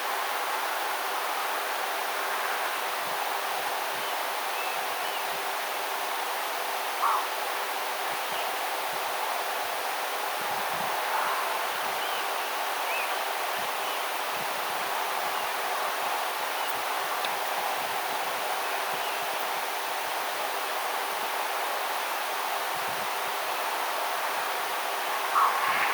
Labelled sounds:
Eurasian Bittern (Botaurus stellaris)
- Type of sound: nocturnal flight call